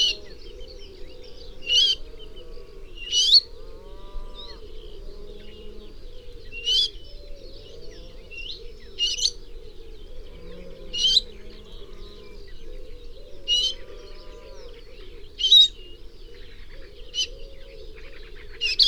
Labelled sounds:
Willow Warbler (Phylloscopus trochilus)
- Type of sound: call